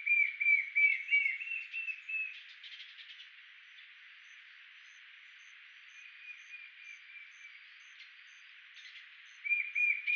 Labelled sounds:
White-shouldered Fire-eye (Pyriglena leucoptera)
- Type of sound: song